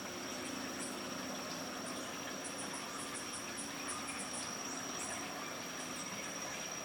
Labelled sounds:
Blue-necked Tanager (Stilpnia cyanicollis)
- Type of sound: song
- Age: adult
- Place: Sinop, Cascalheiras - Mato Grosso, Brazil
- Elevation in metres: 340
- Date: 2023-02-16 18:34
- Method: in the hand